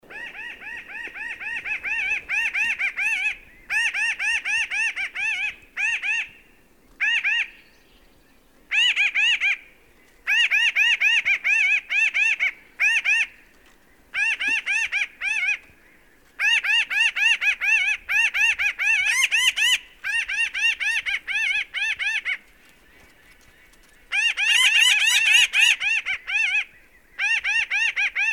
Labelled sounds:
Pinyon Jay (Gymnorhinus cyanocephalus)
- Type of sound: call
- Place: La Corona Arriba, Sierra San Pedro Martir, Baja California, Mexico
- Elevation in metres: 2400
- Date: 2001-06-16